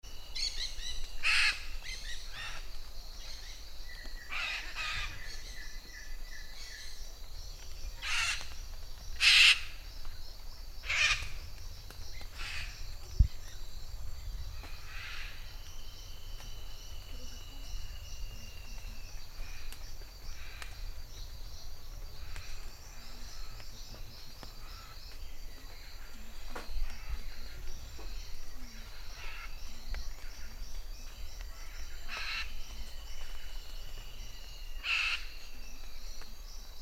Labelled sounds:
Chestnut-fronted Macaw (Ara severus)
- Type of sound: call
- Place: Explorer's Inn Tambopata, Madre de Dios, Peru
- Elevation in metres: 220
- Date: 2011-01-01 10:00